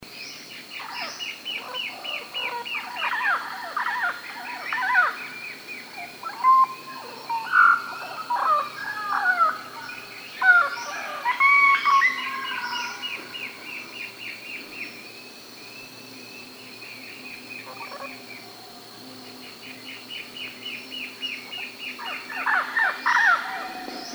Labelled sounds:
Southern Mealy Amazon (Amazona farinosa)
- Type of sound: call
- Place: Rio Doce State Forest Park, Minas Gerais, Brazil
- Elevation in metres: 260
- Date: 1998-10-25 07:32
- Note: humid forest - same 2 birds as in XC291907